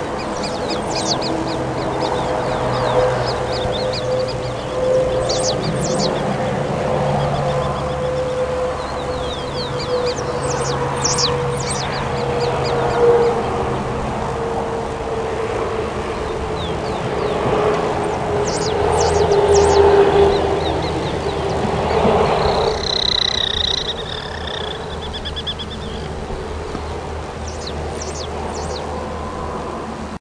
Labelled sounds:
Common Miner (Geositta cunicularia)